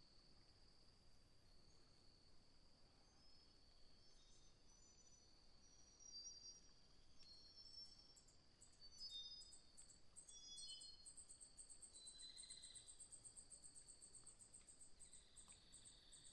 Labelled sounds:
Andean Solitaire (Myadestes ralloides)
- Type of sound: song